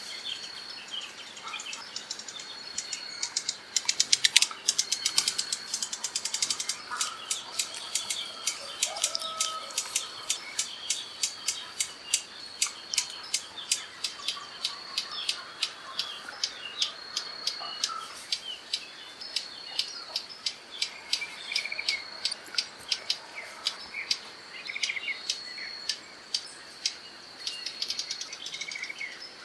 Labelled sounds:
Fork-tailed Woodnymph (Thalurania furcata)
- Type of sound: song
- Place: Araguaína, State of Tocantins Campus UFT, Brazil
- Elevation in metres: 260
- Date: 2019-07-19 6:29